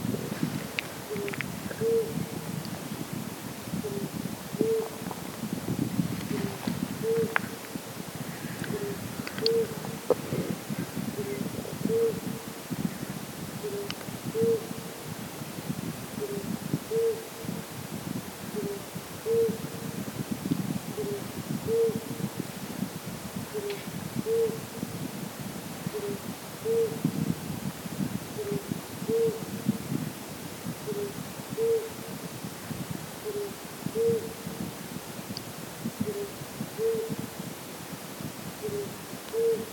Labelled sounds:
Flammulated Owl (Psiloscops flammeolus)
- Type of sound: call
- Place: Cedar Spring, San Gabriel Mountains, Los Angeles County, California, United States
- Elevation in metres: 2100
- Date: 2019-06-25 22:58